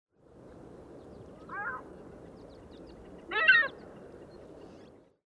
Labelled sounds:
California Gull (Larus californicus)
- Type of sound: call
- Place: Mono Lake, south end, California, United States
- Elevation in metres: 2000
- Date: 2013-05-15 12:11
- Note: Mono Lake is a major breeding area for California Gulls. They are spread out on the lake